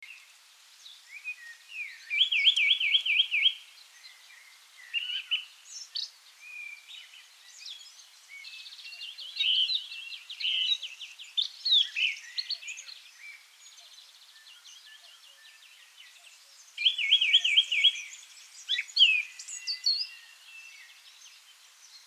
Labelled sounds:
Song Thrush (Turdus philomelos)
- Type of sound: imitation, song, special whistle imitation
- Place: near Landgasthof Turmbach, Eppan, Bozen, Trentino-Alto Adige, Italy
- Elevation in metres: 550
- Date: 2010-05-31 05:48